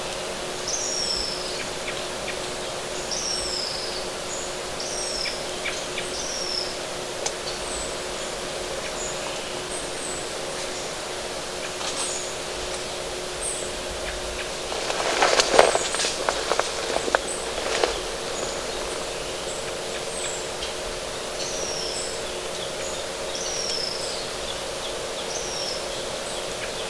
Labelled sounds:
Ochraceous Wren (Troglodytes ochraceus)
- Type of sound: call
- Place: Costa Rica Bajo Gloria, Genesis II Natural Area, Costa Rica
- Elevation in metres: 2300
- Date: 1992-03-28